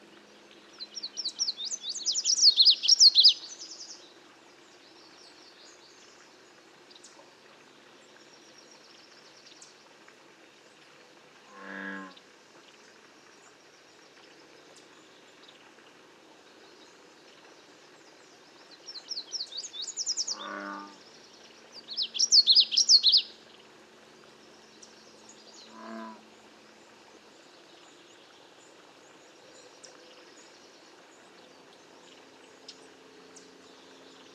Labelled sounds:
Common Yellowthroat (Geothlypis trichas)